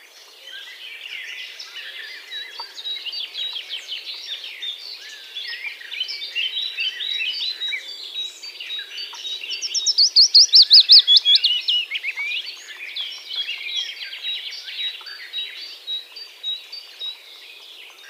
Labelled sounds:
Willow Warbler (Phylloscopus trochilus)
- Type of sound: song